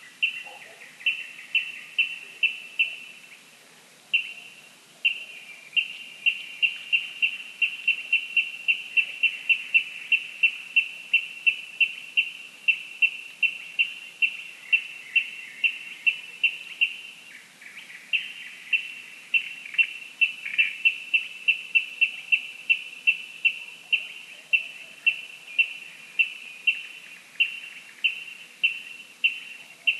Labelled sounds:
Water Rail (Rallus aquaticus)
- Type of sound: song